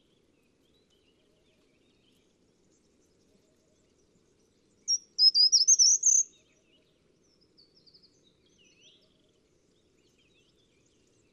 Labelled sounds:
Short-toed Treecreeper (Certhia brachydactyla)
- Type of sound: song